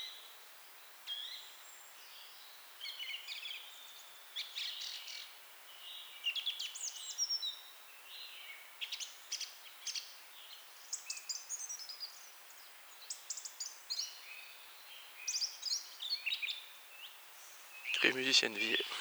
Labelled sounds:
Song Thrush (Turdus philomelos)
- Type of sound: song